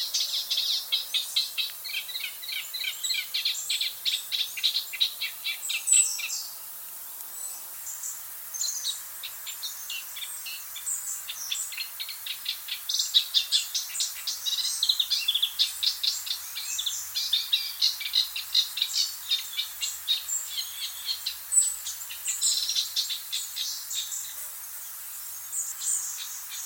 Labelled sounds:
Eurasian Reed Warbler (Acrocephalus scirpaceus)
- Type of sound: song